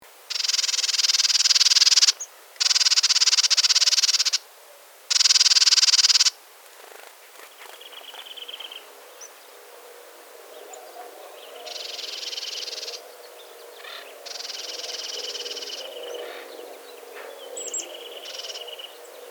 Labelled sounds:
Bridled Titmouse (Baeolophus wollweberi)
- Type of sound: call
- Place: Animas Creek, Sierra Co., New Mexico, United States
- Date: 2008-02-24 10:00